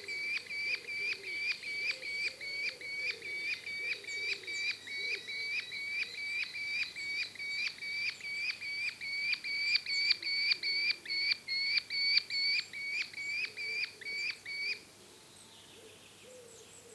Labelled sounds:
Merlin (Falco columbarius)
- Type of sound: begging call